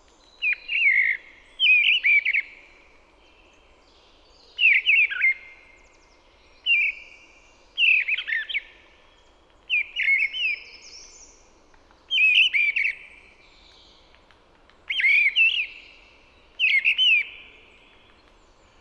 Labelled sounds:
Mistle Thrush (Turdus viscivorus)
- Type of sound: song